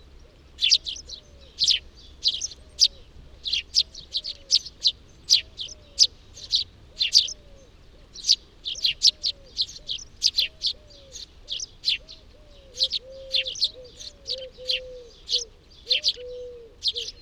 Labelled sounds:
Eurasian Tree Sparrow (Passer montanus)
- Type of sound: call